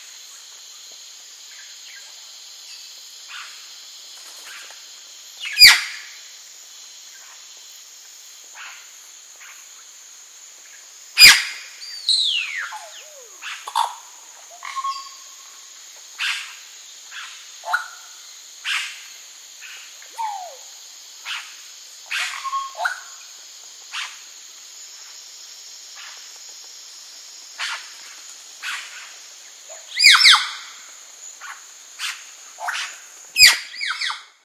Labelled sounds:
Casqued Oropendola (Cacicus oseryi)